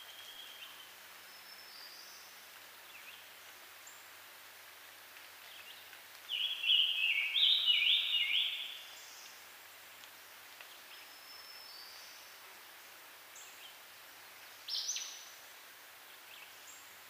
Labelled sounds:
Scarlet Tanager (Piranga olivacea)